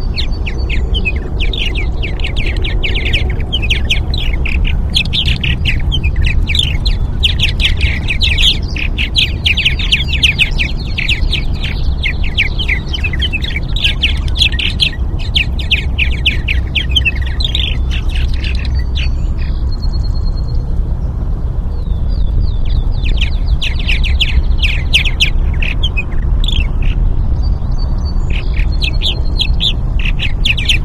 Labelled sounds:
Purple Martin (Progne subis)